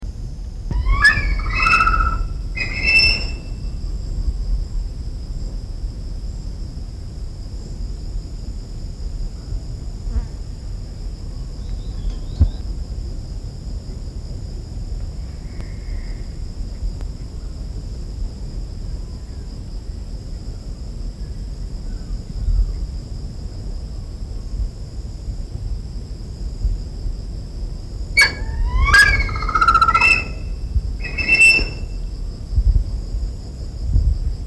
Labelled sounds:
Dusky Megapode (Megapodius freycinet)
- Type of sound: song
- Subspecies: quoyii
- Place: Kali Batu Putih, Halmahera, Indonesia
- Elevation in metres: 70